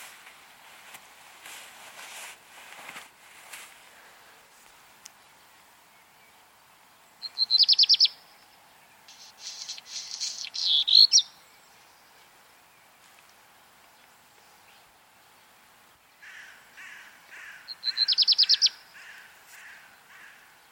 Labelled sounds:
Black Redstart (Phoenicurus ochruros)